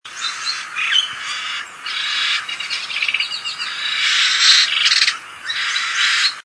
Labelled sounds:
Oriole Blackbird (Gymnomystax mexicanus)
- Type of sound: call
- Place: Catia La Mar, Vargas, Venezuela
- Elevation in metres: 10
- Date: 2004-03-03 09:00
- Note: A single bird perched low on a shrub near an irrigation ditch. While calling the breast feathers were puffed. Near a Carib Grackle flock